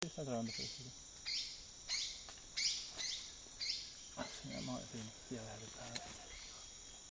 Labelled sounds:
Saffron-headed Parrot (Pyrilia pyrilia)
- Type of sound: flight call
- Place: Santa Cecilia, Serrania de San Lucas, Colombia
- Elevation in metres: 1550
- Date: 2010-01-08 15:00
- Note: Bird flying over, IDd on track